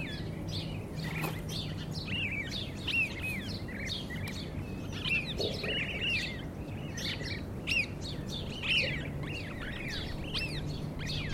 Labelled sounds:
Grey Hypocolius (Hypocolius ampelinus)
- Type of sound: call